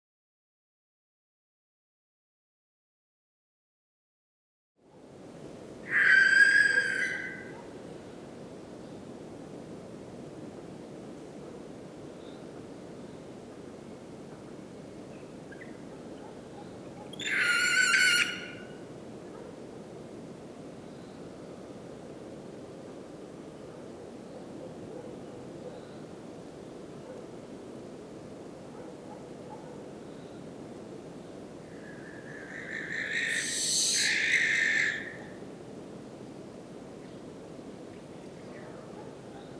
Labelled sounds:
Western Barn Owl (Tyto alba)